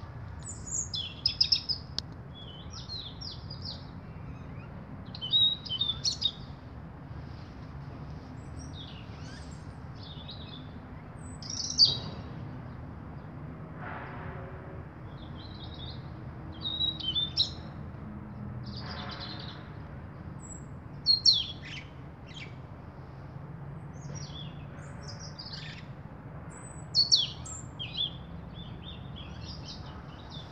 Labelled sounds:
European Robin (Erithacus rubecula)